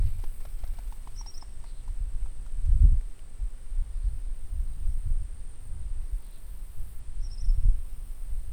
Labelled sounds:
Tropical Kingbird (Tyrannus melancholicus)
- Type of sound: aberrant, song
- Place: Colón, Departamento Colón, Entre Ríos, Argentina
- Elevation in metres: 10
- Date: 2020-03-24 09:30